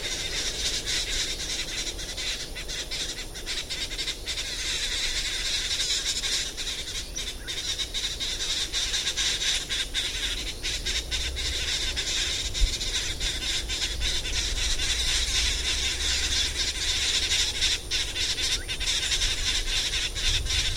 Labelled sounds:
San Blas Jay (Cyanocorax sanblasianus)
- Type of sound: song